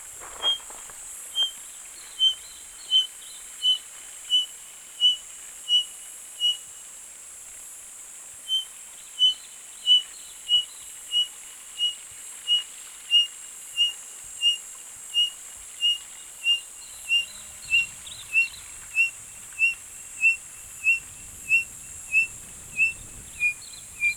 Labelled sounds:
Pririt Batis (Batis pririt)
- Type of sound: song
- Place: Kunene Region, Namibia
- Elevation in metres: 750
- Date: 2018-11-05 13:30